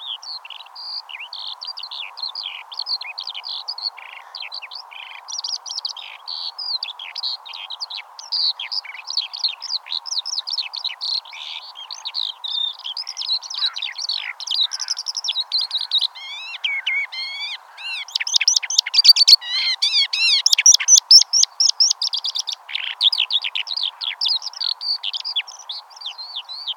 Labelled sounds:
Eurasian Skylark (Alauda arvensis)
- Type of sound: song